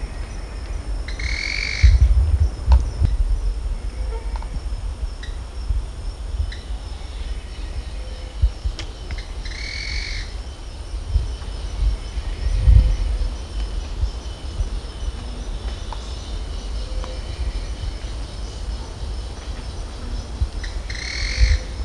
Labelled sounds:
Helmeted Pygmy Tyrant (Lophotriccus galeatus)